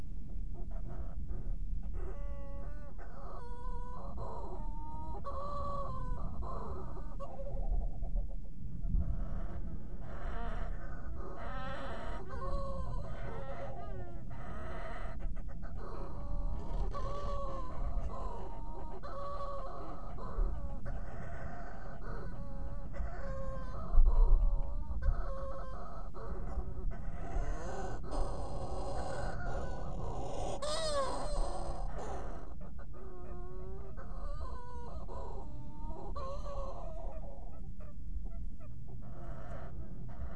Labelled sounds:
Yelkouan Shearwater (Puffinus yelkouan)
- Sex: female, male
- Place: Il-Mellieħa, Malta
- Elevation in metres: 10
- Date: 2017-02-11 01:30